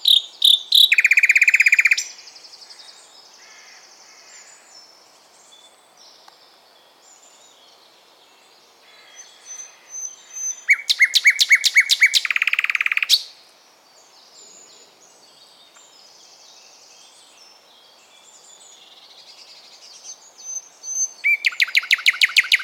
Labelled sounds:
Thrush Nightingale (Luscinia luscinia)
- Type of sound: song